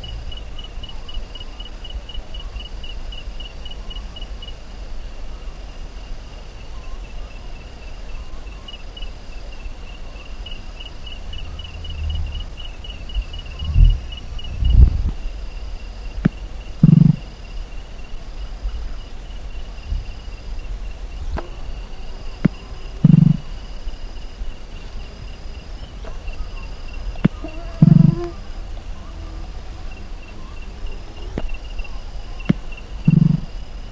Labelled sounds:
White-winged Nightjar (Eleothreptus candicans)
- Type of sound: song